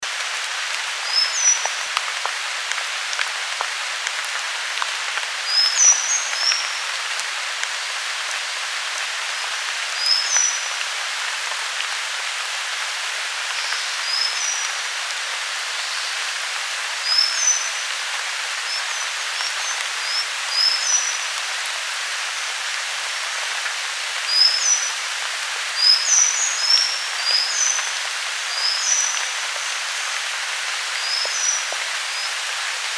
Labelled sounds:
Chestnut-naped Forktail (Enicurus ruficapillus)
- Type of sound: call, flight call
- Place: Kubah National Park, entrance road, Sarawak, Malaysia
- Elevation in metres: 240
- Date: 2014-02-17 07:46
- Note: Feeding alongside the road, during rain. Flew off calling at about 0:26